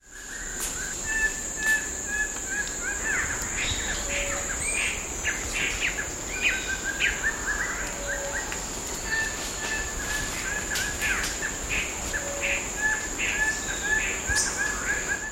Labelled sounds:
Mouse-colored Antshrike (Thamnophilus murinus)
- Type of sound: song
- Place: Rio Grande forest reserve, Bolívar, Venezuela
- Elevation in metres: 160
- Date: 2007-04-01 00:00